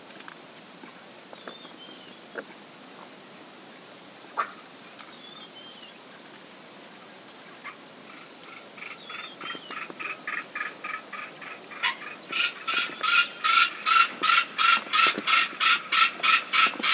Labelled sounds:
Northern Black Korhaan (Afrotis afraoides)
- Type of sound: song